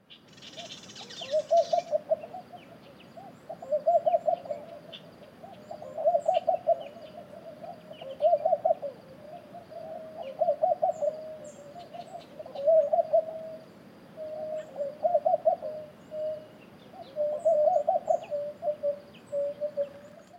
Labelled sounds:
Laughing Dove (Spilopelia senegalensis)
- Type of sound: song
- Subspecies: senegalensis
- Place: Lompoul, Louga Region, Senegal
- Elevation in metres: 20
- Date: 2019-12-01 07:30